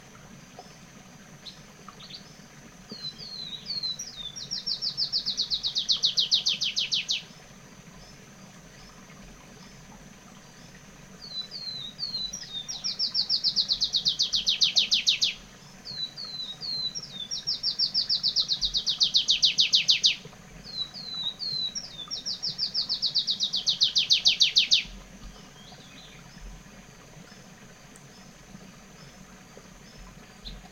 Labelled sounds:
Buff-rumped Warbler (Myiothlypis fulvicauda)
- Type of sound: call, song
- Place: Hotel Tinamú Birding Nature Reserve, Colombia
- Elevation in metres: 1000
- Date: 2016-02-12 08:00
- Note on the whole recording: near small creek-rainy morning-secondary growth